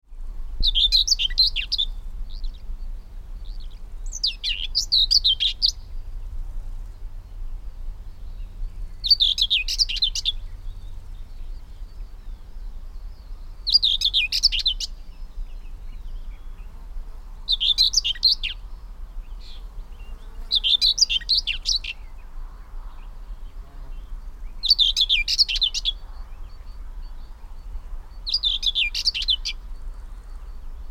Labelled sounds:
Common Whitethroat (Curruca communis)
- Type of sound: song
- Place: Gmina Jednorożec (near Jednorożec), przasnyski, mazowieckie, Poland
- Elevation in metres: 110
- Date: 2018-06-02 10:30